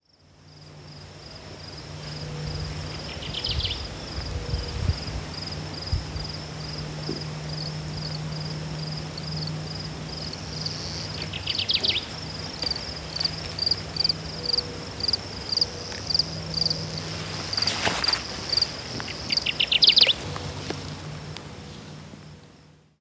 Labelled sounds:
Kirtland's Warbler (Setophaga kirtlandii)
- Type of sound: song
- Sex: male
- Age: adult
- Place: 17th Ave, Adams County, Wisconsin, United States
- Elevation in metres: 300
- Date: 2023-06-21 06:41
- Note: Natural vocalization for banded bird on territory. Note a second male singing as well. Singing from inside a pine tree